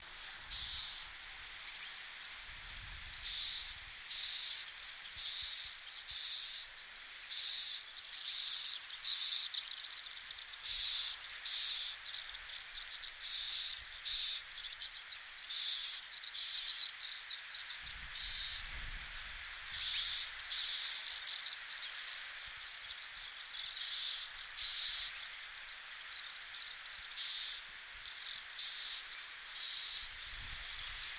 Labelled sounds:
Black-tailed Gnatcatcher (Polioptila melanura)
- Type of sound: call
- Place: Saguaro National Park, AZ, United States
- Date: 2007-02-19 08:45
- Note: ID certainty 100%. (Archiv. tape 500 side A track 430 seq. A)